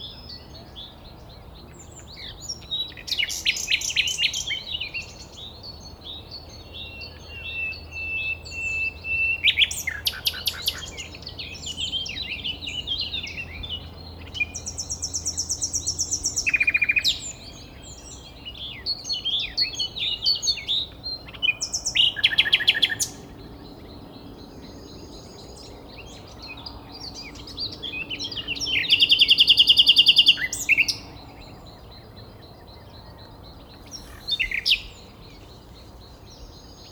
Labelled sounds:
Common Nightingale (Luscinia megarhynchos)
- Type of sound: song